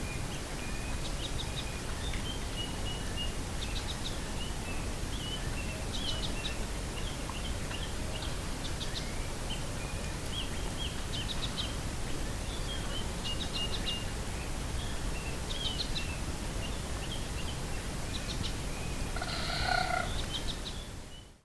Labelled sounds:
African Broadbill (Smithornis capensis)
- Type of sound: song